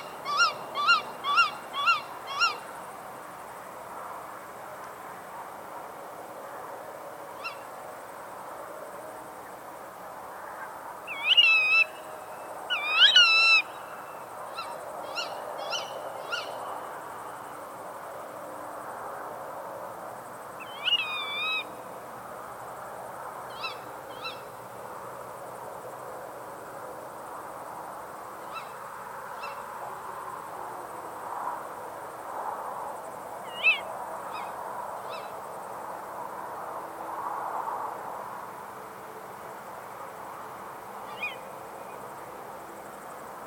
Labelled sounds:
Tawny Owl (Strix aluco)